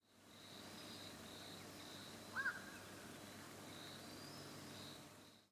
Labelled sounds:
Black-crowned Night Heron (Nycticorax nycticorax)
- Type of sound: flight call, nocturnal flight call
- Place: Barjac, Gard, Occitanie, France
- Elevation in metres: 170
- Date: 2020-05-23 02:00